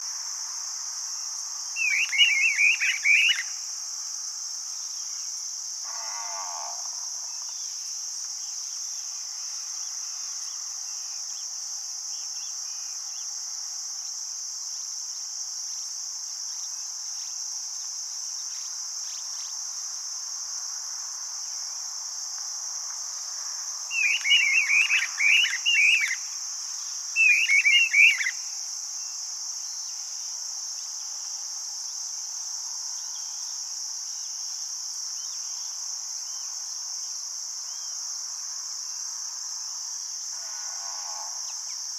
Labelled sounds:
Streamer-tailed Tyrant (Gubernetes yetapa)
- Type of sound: song
- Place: 'Snipe Spot', Cachoeiras de Macacu, RJ, Brazil
- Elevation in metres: 30
- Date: 2015-08-30 17:00